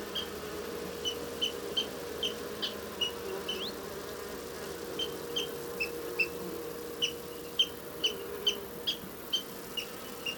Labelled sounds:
Water Rail (Rallus aquaticus)
- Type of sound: call